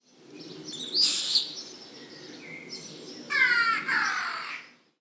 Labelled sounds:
Pallid Swift (Apus pallidus)
- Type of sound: call
- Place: Cordes-sur-Ciel, Tarn, Occitanie, France
- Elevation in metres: 280
- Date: 2018-05-22 07:30